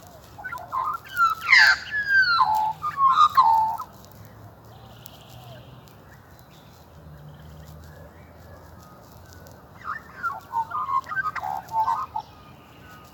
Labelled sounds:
Australian Magpie (Gymnorhina tibicen)
- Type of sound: song
- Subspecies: tibicen
- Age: adult
- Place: Aspley, Brisbane City, Queensland, Australia
- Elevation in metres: 30
- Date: 2020-06-22 07:49